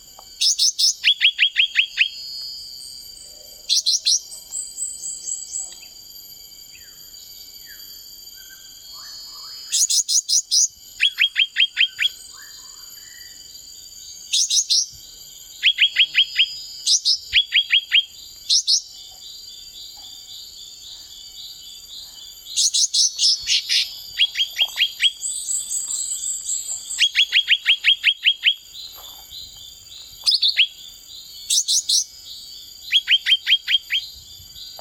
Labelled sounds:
Blue-winged Leafbird (Chloropsis moluccensis)
- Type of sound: song
- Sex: female
- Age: adult
- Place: Panti Bird Sanctuary, Johor, Malaysia
- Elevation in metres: 10
- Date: 2022-05-29 10:28